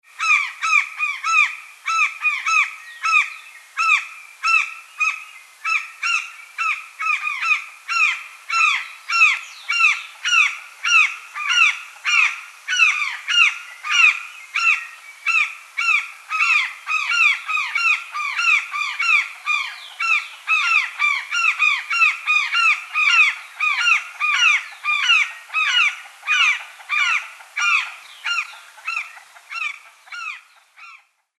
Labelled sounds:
Azure Jay (Cyanocorax caeruleus)
- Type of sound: song
- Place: RP Cruce Caballero, Misiones, Argentina
- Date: 1989-12-16